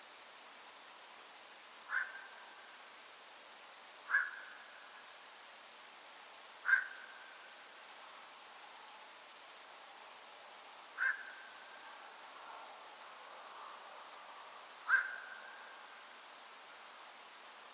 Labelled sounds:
Black-crowned Night Heron (Nycticorax nycticorax)
- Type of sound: nocturnal flight call
- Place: Arrondissement d'Arcachon (near Mios), Gironde, Nouvelle-Aquitaine, France
- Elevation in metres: 10
- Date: 2024-03-24 03:30